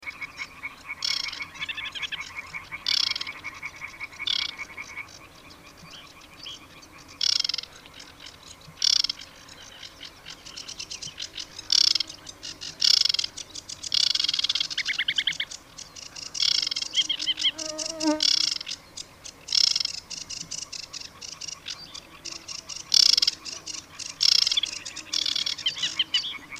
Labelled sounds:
Aquatic Warbler (Acrocephalus paludicola)
- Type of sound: song
- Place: Pond Marshes (Torfowisko Staw), Poland
- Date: 2012-04-30 20:25